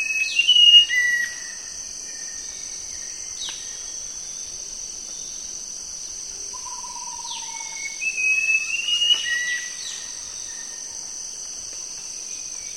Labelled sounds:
Sooty-capped Babbler (Malacopteron affine)
- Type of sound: song